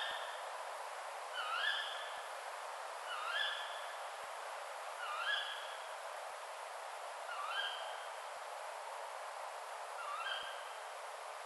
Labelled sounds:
Tawny Owl (Strix aluco)
- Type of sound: call